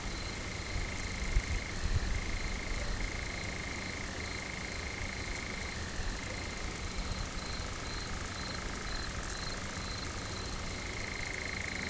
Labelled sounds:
European Nightjar (Caprimulgus europaeus)